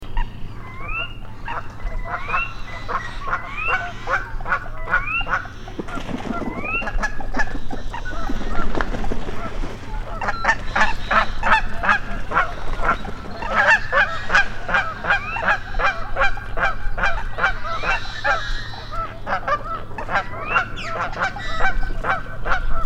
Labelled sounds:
Canada Goose (Branta canadensis)
- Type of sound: call
- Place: 3 km south of Fishing Lake, SK, Canada
- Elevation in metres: 3
- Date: 2013-05-21 07:18